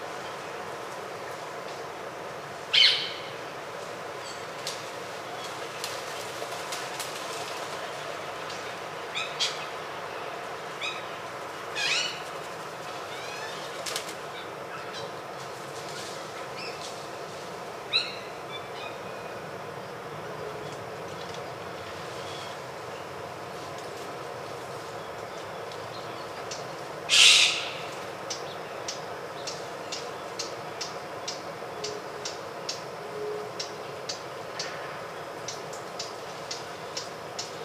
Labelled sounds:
Rose-ringed Parakeet (Psittacula krameri)
- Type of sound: alarm call, call
- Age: adult
- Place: Montpellier, Hérault, Occitanie, France
- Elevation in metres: 40
- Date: 2024-01-22 10:55